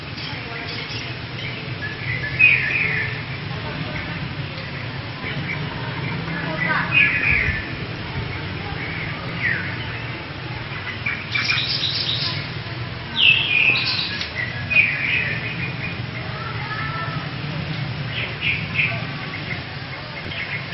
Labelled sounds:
Philippine Bulbul (Hypsipetes philippinus)
- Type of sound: call, song
- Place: Bacnotan, La Union, Ilocos Region, Philippines
- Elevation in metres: 60
- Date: 2017-09-09 09:00